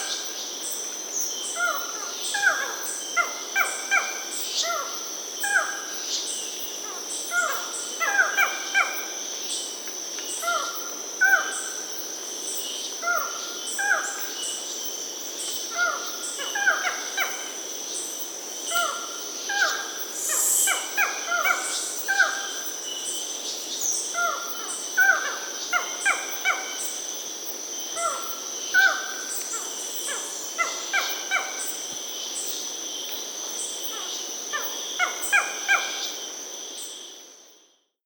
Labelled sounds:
Lined Forest Falcon (Micrastur gilvicollis)
- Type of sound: song